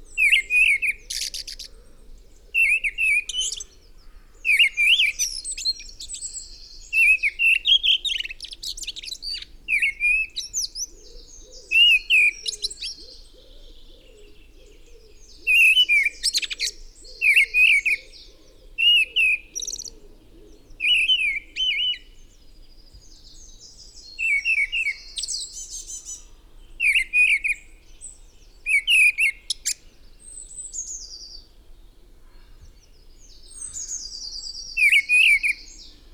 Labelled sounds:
Mistle Thrush (Turdus viscivorus)
- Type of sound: song